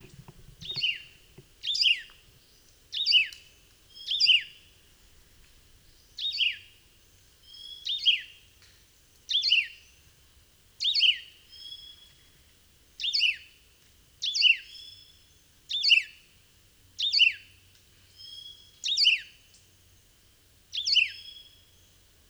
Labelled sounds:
Hutton's Vireo (Vireo huttoni)
- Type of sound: song
- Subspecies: mexicanus
- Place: San Pablo Etla, San Pablo Etla, Oaxaca, Mexico
- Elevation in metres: 2300
- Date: 2023-07-01 10:00